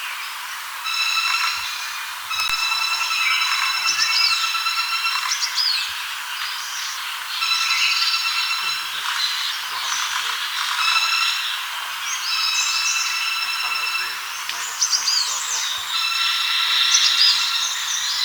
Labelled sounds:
Greater Flameback (Chrysocolaptes guttacristatus)
- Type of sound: call
- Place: Nameri National Park, India
- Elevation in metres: 120
- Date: 2024-02-14 10:00